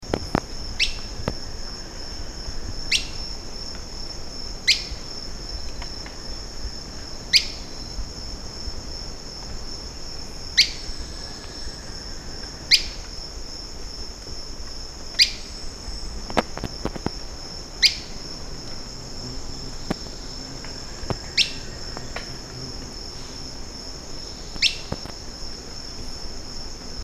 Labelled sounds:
Rufous-rumped Foliage-gleaner (Philydor erythrocercum)
- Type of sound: call
- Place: Itaituba, Para, Brazil
- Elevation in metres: 150
- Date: 2013-08-15 10:30